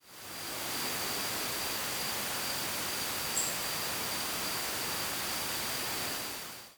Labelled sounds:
Song Thrush (Turdus philomelos)
- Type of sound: call
- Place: Santa Maria, Mato Santo Espírito(near Tavira), Tavira, Faro, Portugal
- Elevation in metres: 30
- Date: 2019-10-18 02:44
- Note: It could be "Turdus philomelos"? NFC - Nocturnal Flight Call Remote Station (records made during the night to detect nocturnal migrant birds) Recording setup: Zoom H1n Windscreen: Zoom WSU-1 File format: WAV 48000Hz 24bits Editing: Audacity (High-pass filter 2000Hz/6dB, sound normalized to -3dB)